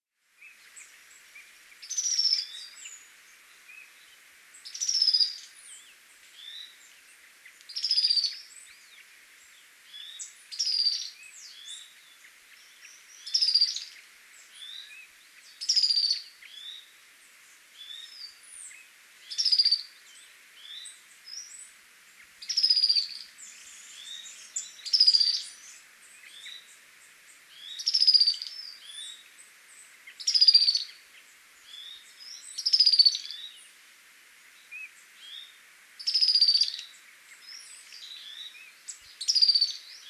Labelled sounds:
Marcapata Spinetail (Cranioleuca marcapatae)
- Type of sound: song
- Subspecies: weskei
- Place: Apaya-Andamarca road, Junín, Peru
- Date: 2008-08-07 07:15
- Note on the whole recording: ID certainty 100%. (Archiv. tape 538 side A track 124 seq. A)